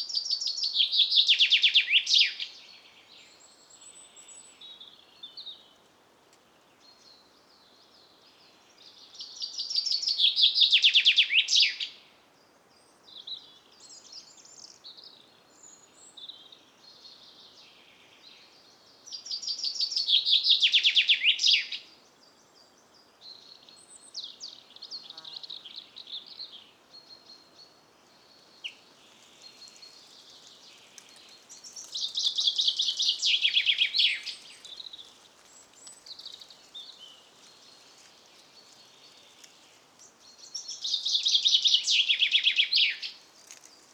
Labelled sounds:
Common Chaffinch (Fringilla coelebs)